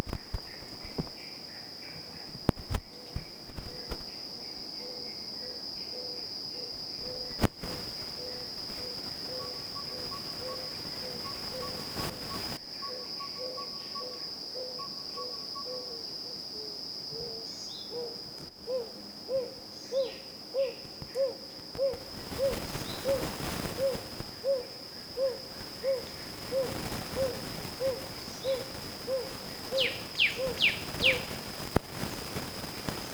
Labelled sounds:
Narina Trogon (Apaloderma narina)
- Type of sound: song
- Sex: male
- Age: adult
- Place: Highridge (near Nairobi), Westlands, Nairobi County, Kenya
- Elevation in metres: 1700
- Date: 2023-06-08 07:00